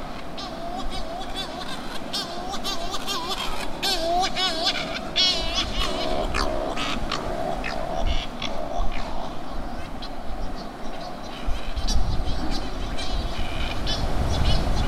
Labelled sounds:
Cory's Shearwater (Calonectris borealis)